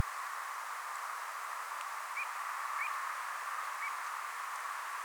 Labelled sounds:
Pied Avocet (Recurvirostra avosetta)
- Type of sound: flight call
- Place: Maarn, Utrechtse Heuvelrug, Utrecht, Netherlands
- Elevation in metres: 10
- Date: 2019-06-22 01:00